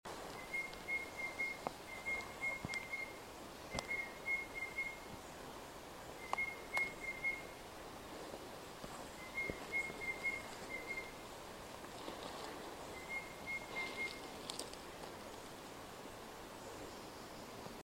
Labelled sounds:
Black-capped Robin (Heteromyias armiti)
- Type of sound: call
- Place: Pigites trail near Kumul Lodge, Enga province, Papua New Guinea
- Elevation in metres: 2800
- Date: 2010-07-22 10:30
- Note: The usual piping contact call